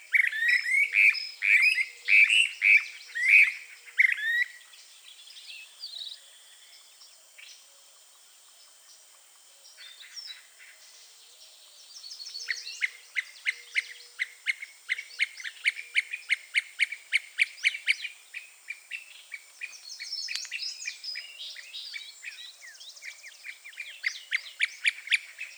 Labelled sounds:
Brown-crested Flycatcher (Myiarchus tyrannulus)